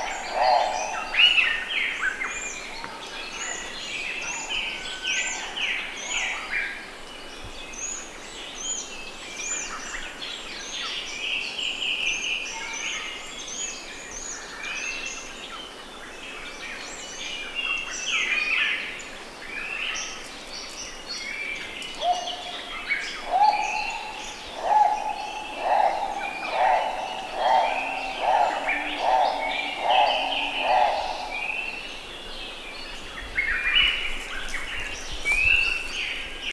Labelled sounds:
Schalow's Turaco (Tauraco schalowi)
- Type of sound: song